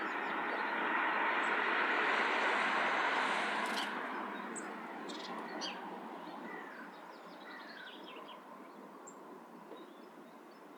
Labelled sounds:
House Sparrow (Passer domesticus)
- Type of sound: call